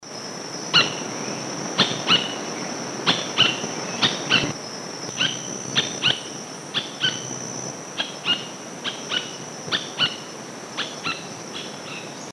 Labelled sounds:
Pernambuco Foliage-gleaner (Automolus lammi)
- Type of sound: call
- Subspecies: leucophthalmus
- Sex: female
- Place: Murici, Alagoas, Brazil
- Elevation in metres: 110